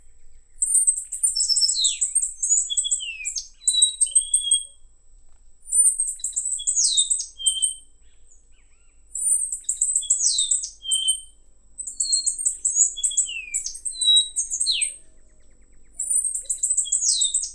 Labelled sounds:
White-striped Warbler (Myiothlypis leucophrys)
- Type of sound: song
- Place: Araraquara, São Paulo, Brazil
- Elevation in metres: 600
- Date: 2019-01-13 19:00
- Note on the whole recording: Four males interacting, in response to playback